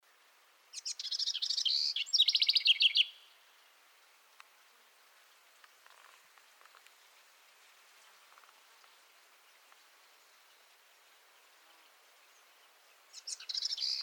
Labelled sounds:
House Wren (Troglodytes aedon)
- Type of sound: song
- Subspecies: parkmanii
- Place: Arrastre Creek at 2N02, San Bernardino Mountains, California, United States
- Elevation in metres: 2100
- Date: 2000-05-24 09:00